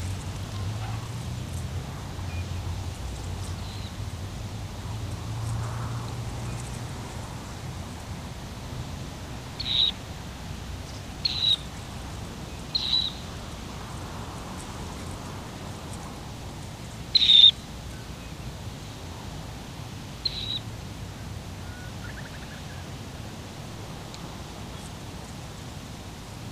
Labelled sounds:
Dunlin (Calidris alpina)
- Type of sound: nocturnal flight call
- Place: Ireland (near Ballyvoge), Cork, County Cork, Ireland
- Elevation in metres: 50
- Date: 2021-08-31 02:30